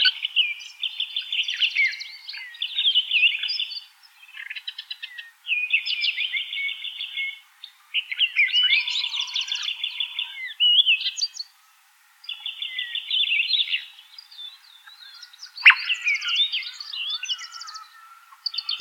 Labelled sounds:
Bar-throated Apalis (Apalis thoracica)
- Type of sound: call
- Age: adult
- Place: City of Matlosana, Southern DC, North West, South Africa
- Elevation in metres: 1400
- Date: 2020-09-05 07:00